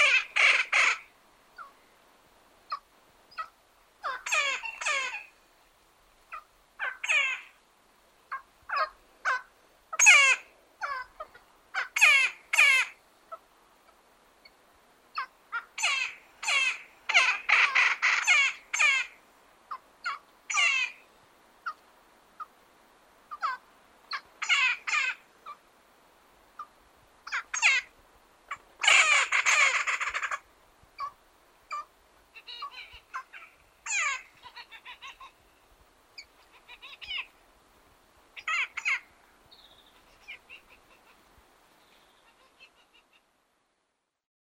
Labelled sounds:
Magellanic Woodpecker (Campephilus magellanicus)
- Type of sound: call